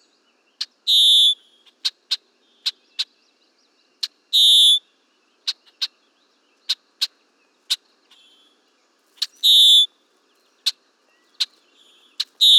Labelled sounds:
Red-winged Blackbird (Agelaius phoeniceus)
- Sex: male
- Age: adult
- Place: Bush Lake Beach, Bloomington, MN, United States
- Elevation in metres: 260
- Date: 2023-06-25 05:30